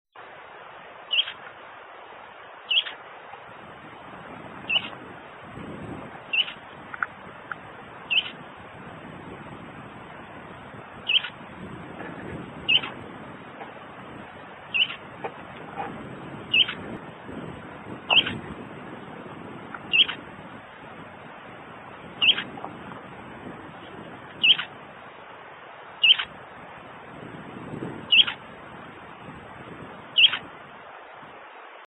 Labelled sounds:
Grey-backed Tachuri (Polystictus superciliaris)
- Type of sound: song?
- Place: Serra da Canastra, Minas Gerais, Brazil
- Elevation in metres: 1370